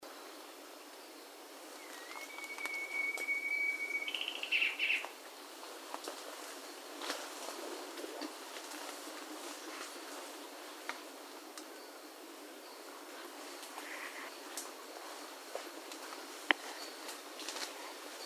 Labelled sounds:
Forest Rock Thrush (Monticola sharpei)
- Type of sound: song
- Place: Vohiparara trail, Ranomafana NP, Fianarantsoa Prov., Madagascar
- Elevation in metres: 1300
- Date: 2008-11-20 08:30
- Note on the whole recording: Response to playback from male